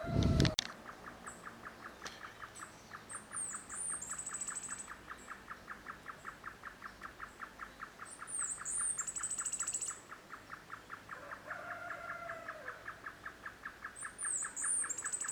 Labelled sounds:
Chestnut-capped Brushfinch (Arremon brunneinucha)
- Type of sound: song